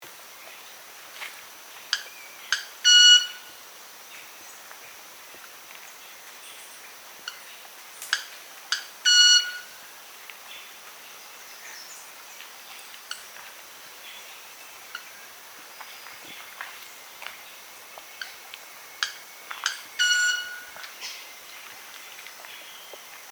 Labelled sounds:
Club-winged Manakin (Machaeropterus deliciosus)
- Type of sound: wing trill
- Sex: male
- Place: Reserva Las Tangaras, Mindo, Pichincha, Ecuador
- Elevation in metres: 1400
- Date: 2017-11-19 10:00
- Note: Wing trill display from about 25ft away, heard displaying and then called closer with playback